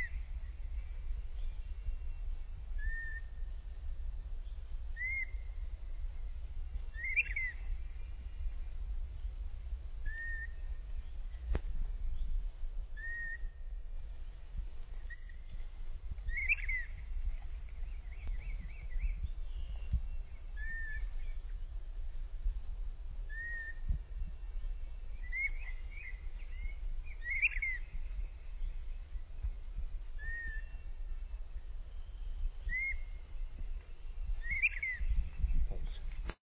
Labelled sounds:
Swainson's Flycatcher (Myiarchus swainsoni)
- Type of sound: song